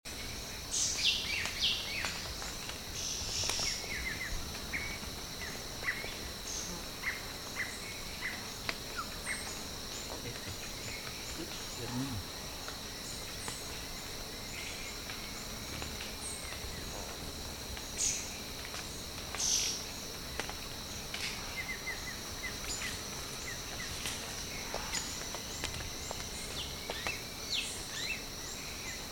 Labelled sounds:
Yellow-green Grosbeak (Caryothraustes canadensis)
- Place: PNN Chiribiquete, cunaré- Amú, Colombia
- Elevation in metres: 350
- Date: 2001-01-02